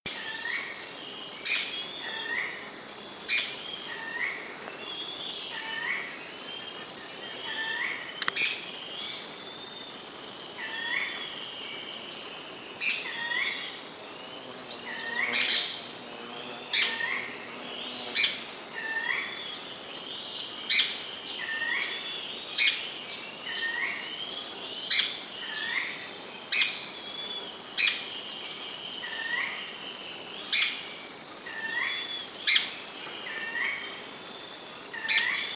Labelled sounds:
Eastern Woodhaunter (Automolus subulatus)
- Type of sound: call
- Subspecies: subulatus
- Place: Rio Bigal Biological Reserve, Orellana, Ecuador
- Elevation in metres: 950
- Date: 2014-04-01 06:30
- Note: At the edge of primary forest along a track. Stayed rather high up in a tree but seen well. The Ruddy Foliage-Gleaner is the 'tyy-iit' call